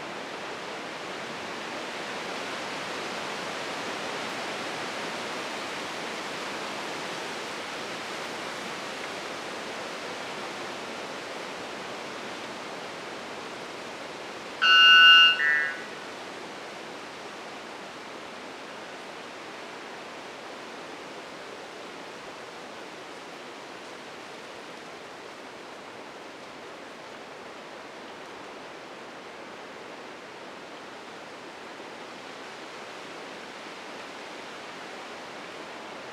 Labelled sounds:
White Bellbird (Procnias albus)
- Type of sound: song